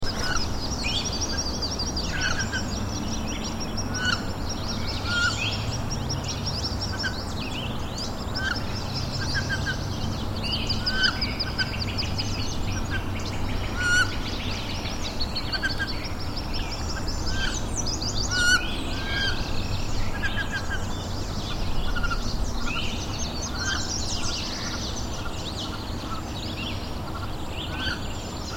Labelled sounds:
Wood Duck (Aix sponsa)
- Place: Minot, ND, United States
- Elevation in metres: 500
- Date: 2009-03-26
- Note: female with young chicks